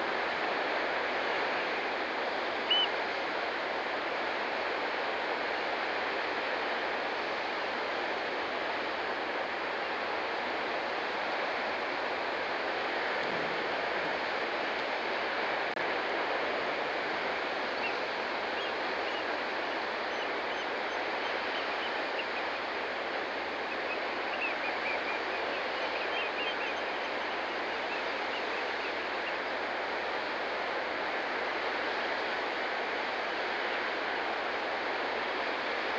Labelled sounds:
Eurasian Oystercatcher (Haematopus ostralegus)
- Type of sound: nocturnal flight call